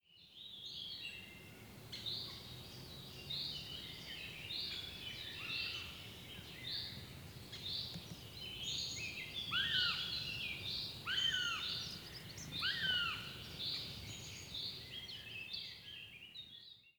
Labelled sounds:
Northern Goshawk (Accipiter gentilis)
- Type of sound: call
- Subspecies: gentilis
- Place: Naturpark Stromberg-Heuchelberg, Baden-Württemberg, Germany
- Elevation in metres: 400
- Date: 2020-05-17 07:38
- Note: Unattended recording from frequently used forest track in mixed forest. Equipment: Sony PCM-D100. Not exact location due to conservation. Extract of XC672071 Under the wings of Northern Goshawk - Soundscapes